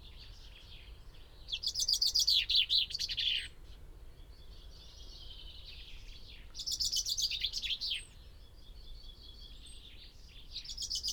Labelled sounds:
Common Chaffinch (Fringilla coelebs)